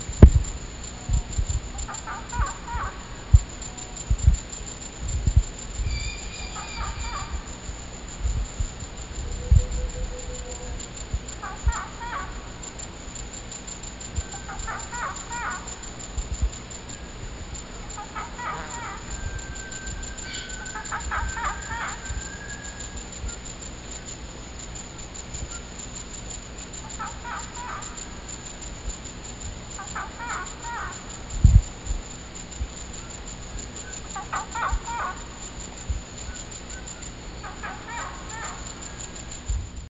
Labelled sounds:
Red-throated Caracara (Ibycter americanus)
- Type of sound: call